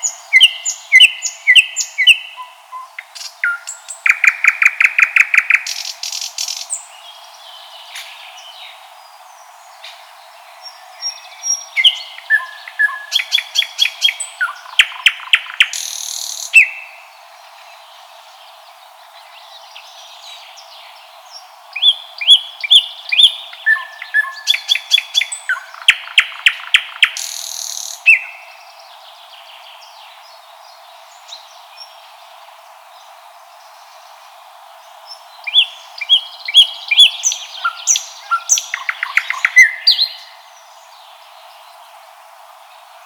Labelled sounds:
Thrush Nightingale (Luscinia luscinia)
- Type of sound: song